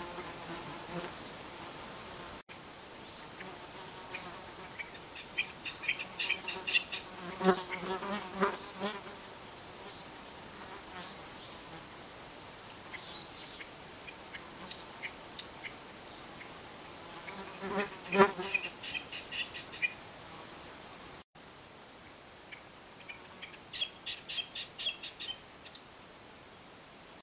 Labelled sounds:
Rock Partridge (Alectoris graeca)